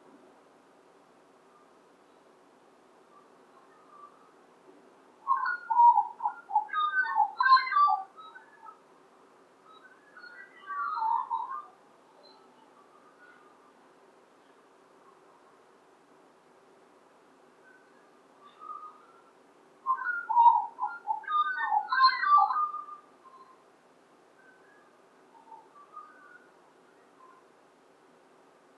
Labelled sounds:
Australian Magpie (Gymnorhina tibicen)